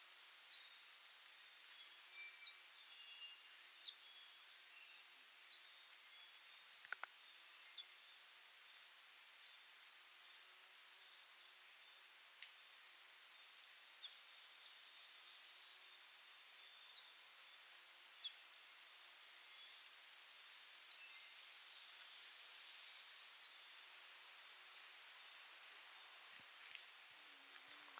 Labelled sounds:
Stripe-throated Hermit (Phaethornis striigularis)